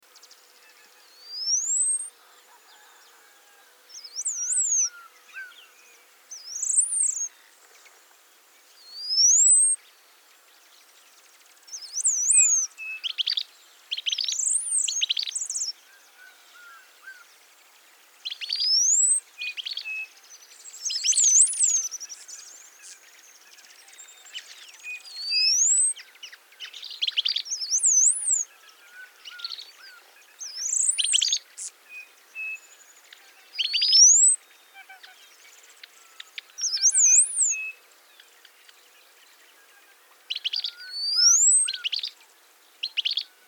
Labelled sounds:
Grey-winged Inca Finch (Incaspiza ortizi)
- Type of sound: song
- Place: Lucma, Cajamarca, Peru
- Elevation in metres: 600
- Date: 2010-01-14 06:30